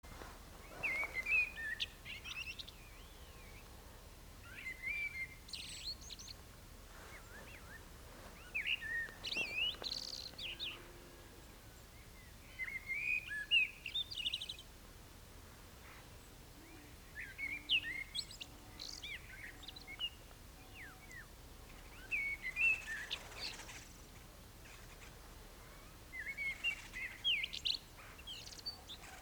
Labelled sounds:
Common Blackbird (Turdus merula)
- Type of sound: song
- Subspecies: aterrimus
- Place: Cəngəmiran, Lerik, Ardabil Province, Azerbaijan
- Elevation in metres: 1100
- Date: 2019-04-07 07:00